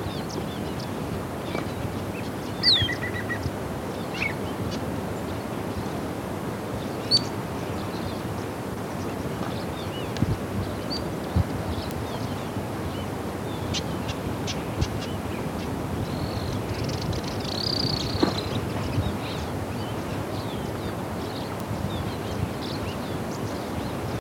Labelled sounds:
Pied-crested Tit-Tyrant (Anairetes reguloides)